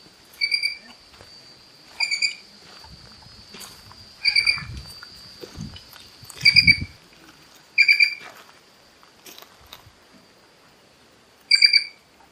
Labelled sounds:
Plush-crested Jay (Cyanocorax chrysops)
- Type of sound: song
- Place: Jardim, Mato Grosso do Sul, Brazil
- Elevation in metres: 320
- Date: 2019-03-03 14:59